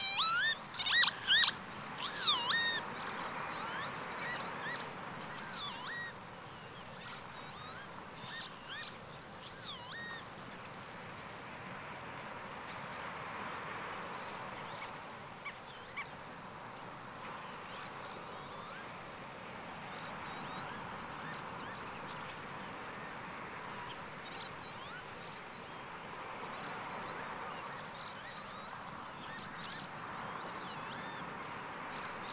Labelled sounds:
Northern Lapwing (Vanellus vanellus)
- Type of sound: nocturnal flight call